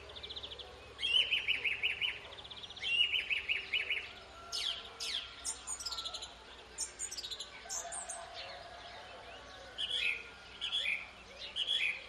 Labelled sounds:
Song Thrush (Turdus philomelos)
- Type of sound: song